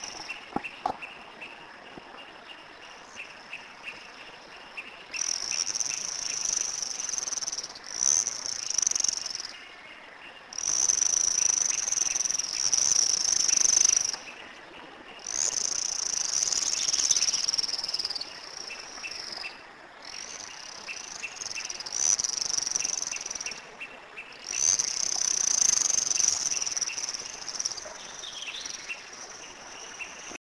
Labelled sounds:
White-tipped Swift (Aeronautes montivagus)
- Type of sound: call
- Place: Pico Guacamayo trail, Parque Nacional Henri Pittier, Venezuela
- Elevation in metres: 1700
- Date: 2005-03-11 00:00